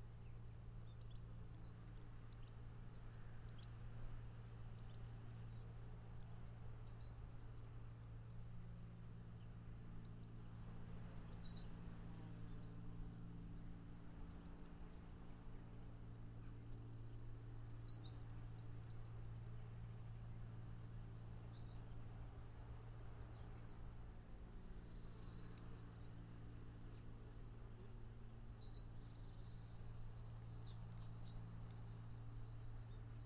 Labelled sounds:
Eurasian Wren (Troglodytes troglodytes)
- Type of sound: subsong